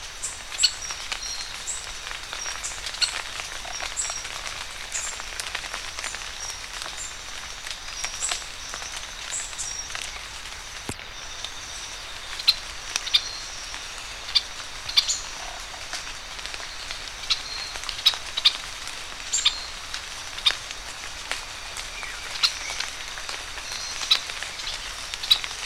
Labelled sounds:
Bahia Spinetail (Synallaxis cinerea)
- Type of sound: song
- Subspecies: cinerea
- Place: Boa Nova humid area, Bahia, Brazil
- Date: 2004-02-05 05:30
- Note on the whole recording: ID certainty 100%. (Archiv. tape 307 side B track 5 seq. D)